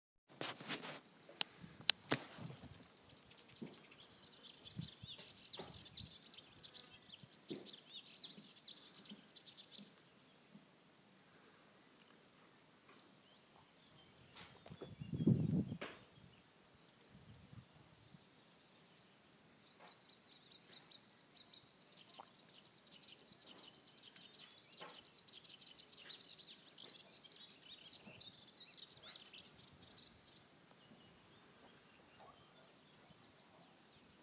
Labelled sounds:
Melodious Warbler (Hippolais polyglotta)
- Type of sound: song
- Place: Marsac, Charente, Poitou-Charentes, France
- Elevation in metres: 80
- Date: 2015-07-02 14:00
- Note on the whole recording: Hey guys, another mystery recording from my place in France. It was from a bird whom I recorded sitting in a small tree next to a few nettle beds and longish grass. I know it it a warbler. I have heard plenty of reed warblers before in England. It seems to be too pacy for a reed warbler as well. I then thought it was an olivine warbler, but I caught a glimpse of the bird and it did not seem yellowish enough on the chest. Sorry for the bad quality recordings, only have an iphone app for these. Cheers guys! Damiano